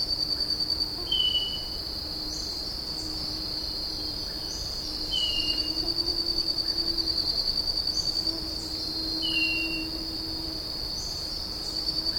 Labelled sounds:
Southern Nightingale-Wren (Microcerculus marginatus)
- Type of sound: song